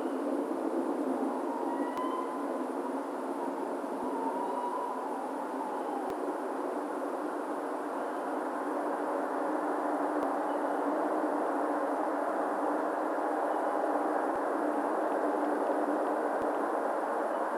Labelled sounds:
Tawny Owl (Strix aluco)